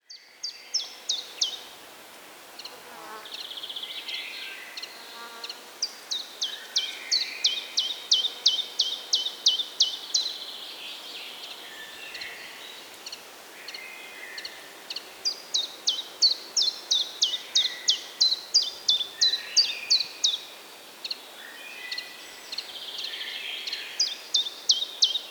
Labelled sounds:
Common Chiffchaff (Phylloscopus collybita)
- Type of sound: song
- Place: Sipoonkorpi, Sipoo, Uusimaa, Finland
- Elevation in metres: 40
- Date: 2021-06-01 08:40